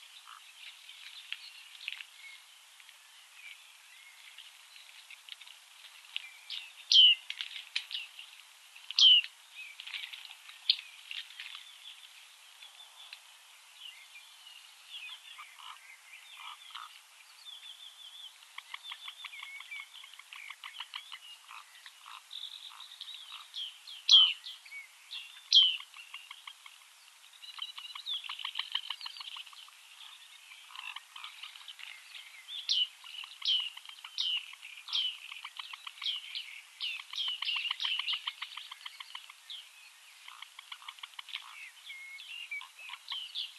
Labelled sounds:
Bearded Reedling (Panurus biarmicus)
- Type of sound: call